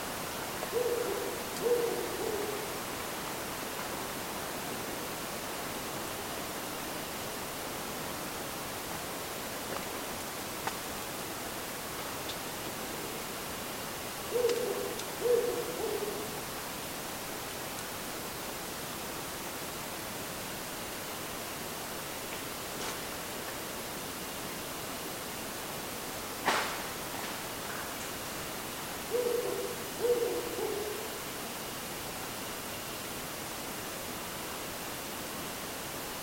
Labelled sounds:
African Wood Owl (Strix woodfordii)
- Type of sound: call
- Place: Dibililo camp, Mafwemiro forest, Mpwapwa, Dodoma Region, Tanzania
- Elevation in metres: 1972
- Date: 2019-06-10 03:26